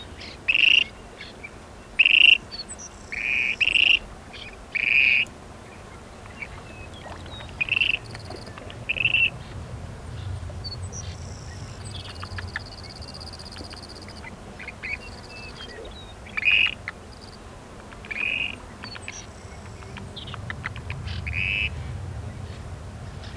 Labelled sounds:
Clark's Grebe (Aechmophorus clarkii)
- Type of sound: call
- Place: Plush, Lake County, Oregon, United States
- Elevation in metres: 1400
- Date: 2019-06-04 10:00
- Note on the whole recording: 2 birds in shallow seasonal lake. Calls are associated with mating season